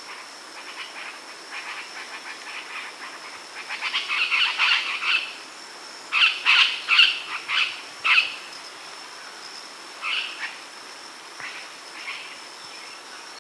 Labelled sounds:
Golden-tailed Parrotlet (Touit surdus)